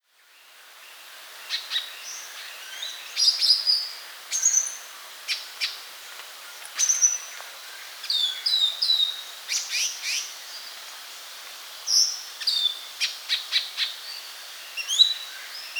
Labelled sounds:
Yellow-throated Leafbird (Chloropsis palawanensis)
- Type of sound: imitation, song
- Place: Cayulo Streamside Trail, near Puerto Princesa, Palawan, MIMAROPA, Philippines
- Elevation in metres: 30
- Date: 2024-03-20 09:25
- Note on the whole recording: Two birds perched together 30m off. One was vocalizing throughout, with imitations of: Black-naped Monarch, Palawan Sunbird, and Palawan Flowerpecker (or a thrush / Arctic Warbler)